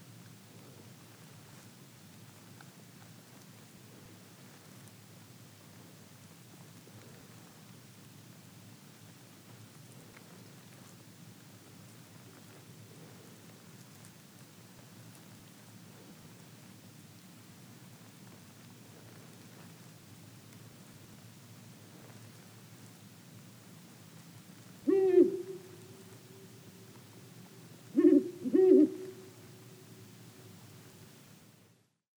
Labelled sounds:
Ural Owl (Strix uralensis)
- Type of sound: song